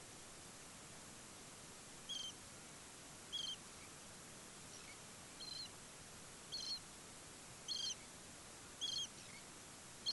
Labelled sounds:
Sandwich Tern (Thalasseus sandvicensis)
- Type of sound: nocturnal flight call
- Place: Ballycotton, County Cork, Ireland
- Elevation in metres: 0
- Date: 2022-07-26 02:00